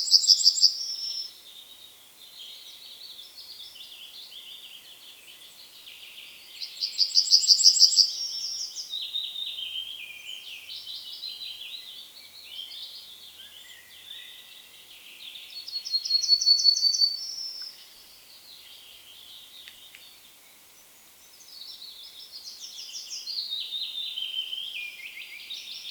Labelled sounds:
Yellowhammer (Emberiza citrinella)
- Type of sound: song